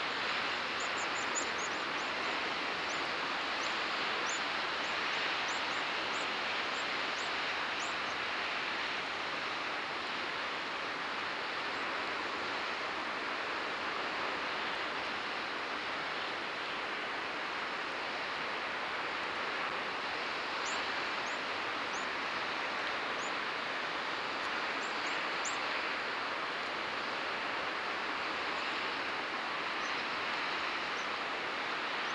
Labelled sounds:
European Rock Pipit (Anthus petrosus)
- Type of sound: call, flight call, various calls
- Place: Île-de-Sein, Finistère, Bretagne, France
- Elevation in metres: 0
- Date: 2019-10-10 09:00